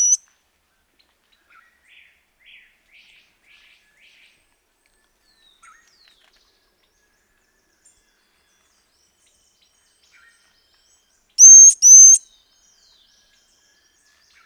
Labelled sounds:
Buff-banded Tyrannulet (Mecocerculus hellmayri)